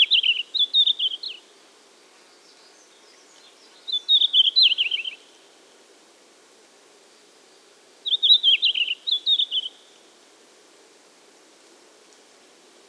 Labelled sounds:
Red-flanked Bluetail (Tarsiger cyanurus)
- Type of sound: song